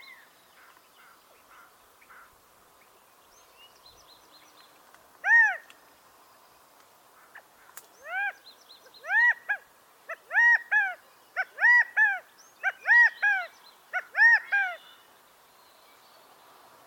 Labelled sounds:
California Quail (Callipepla californica)